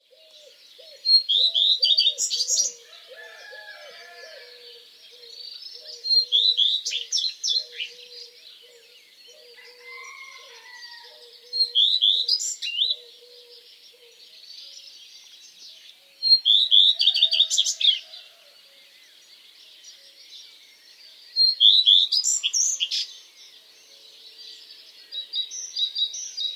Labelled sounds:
Common Redstart (Phoenicurus phoenicurus)
- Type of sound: song
- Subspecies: phoenicurus
- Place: Plassay, Charente-maritime, Poitou-Charentes, France
- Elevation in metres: 30
- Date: 2012-04-12 07:30
- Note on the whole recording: Perched on top of a tree in a small village. No filtering